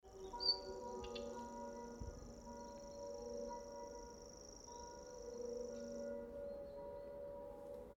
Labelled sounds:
Common Grasshopper Warbler (Locustella naevia)
- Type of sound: call
- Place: Gmina Pszczyna (near Pszczyna), pszczyński, śląskie, Poland
- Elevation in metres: 240
- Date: 2016-07-22 07:30